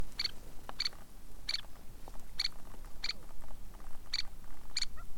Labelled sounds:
Red-necked Phalarope (Phalaropus lobatus)
- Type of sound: alarm call, call
- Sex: male
- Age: adult
- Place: Øystre Slidr kommune, Innlandet, Norway
- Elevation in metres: 1400
- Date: 2022-07-15 11:00